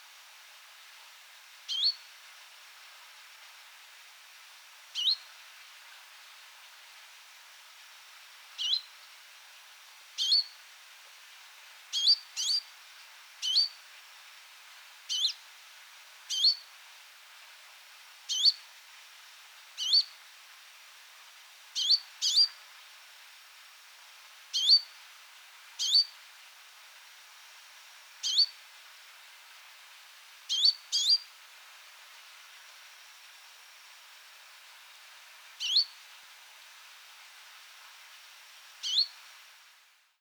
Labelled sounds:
Common Rosefinch (Carpodacus erythrinus)
- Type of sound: call